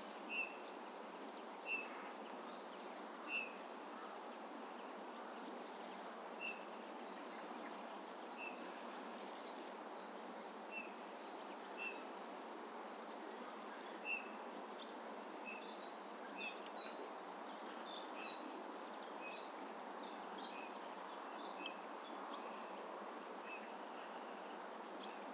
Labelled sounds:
Eurasian Bullfinch (Pyrrhula pyrrhula)
- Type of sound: song